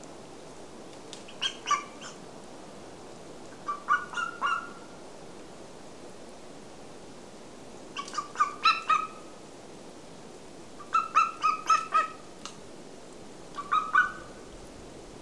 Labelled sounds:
Golden Eagle (Aquila chrysaetos)
- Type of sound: rather loudly call of unknown function; partly the same as in XC837118
- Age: adult
- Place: Umeå, Umeå Municipality, Västerbottens län, Sweden
- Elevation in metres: 10
- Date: 2023-04-16 18:00
- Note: Five series of unmodified, rather loudly calls, of unknown function (partly the same as in XC837118) by an adult Golden Eagle of unknown sex, most likely during the incubation period. Territory code: Ume02AC; coordinates given are not for that site but for the center of Umeå municipality. The recording was made within <100 m from the nest; recorder being deployed in October 2022 with delayed start date until 15 February 2023. Habitat: small hill with coniferous forest of pine (Pinus sylvestris) and spruce (Picea abies), altidude: approx. 290 m asl